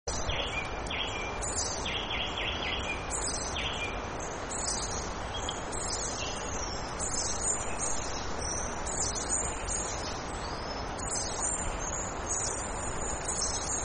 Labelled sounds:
Ochre-breasted Tanager (Chlorothraupis stolzmanni)
- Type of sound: dawn song, song
- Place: Reserva Natural río Ñambí, Vereda el Barro, Altaquer, Barbacoas, Nariño, Colombia
- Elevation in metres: 1400
- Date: 2013-10-14 05:54
- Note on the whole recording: Tres individuos en interior de bosque, entre estrato medio y dosel en diferentes perchas. Número de catalogo OHM 1277